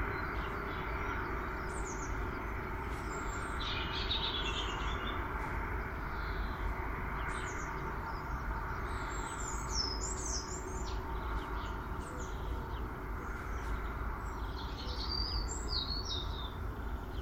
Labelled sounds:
European Robin (Erithacus rubecula)